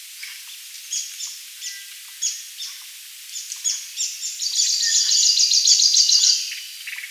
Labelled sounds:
Chapin's Apalis (Apalis chapini)